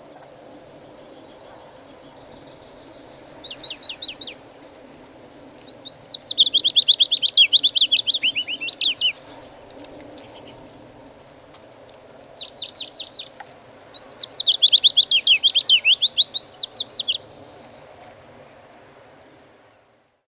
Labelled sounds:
Willow Warbler (Phylloscopus trochilus)
- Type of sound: song